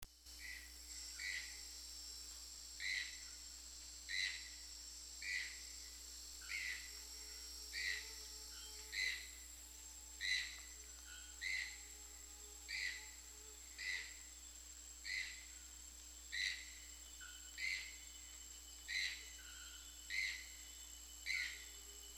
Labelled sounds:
Channel-billed Toucan (Ramphastos vitellinus)
- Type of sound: song
- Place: Reserva Capitão, Itacaré, Bahia, Brazil
- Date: 2009-02-15 09:50